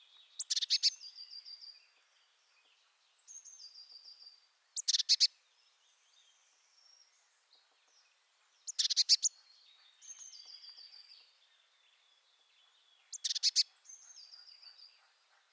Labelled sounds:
Eurasian Blue Tit (Cyanistes caeruleus)
- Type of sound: call
- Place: Salmbärshagen, Gotland, Sweden
- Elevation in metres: 50
- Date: 2015-05-24 05:09